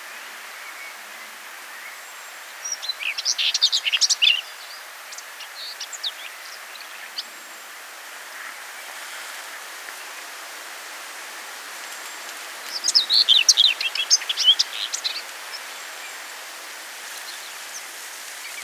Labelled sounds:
Common Whitethroat (Curruca communis)
- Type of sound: song